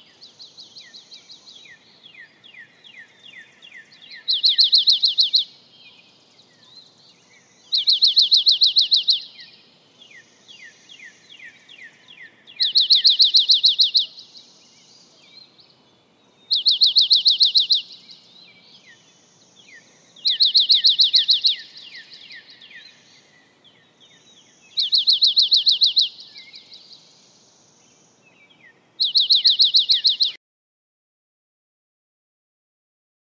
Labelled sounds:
Chipping Sparrow (Spizella passerina)
- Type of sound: song